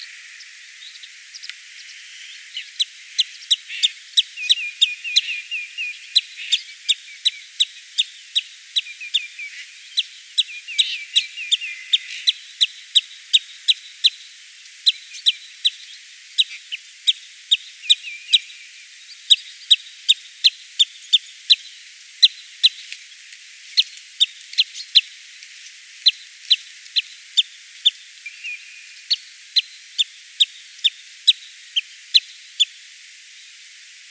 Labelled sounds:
Wood Sandpiper (Tringa glareola)
- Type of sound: call
- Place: Momas, Pyrénées-Atlantiques, Aquitaine, France
- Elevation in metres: 150
- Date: 2013-08-22 07:30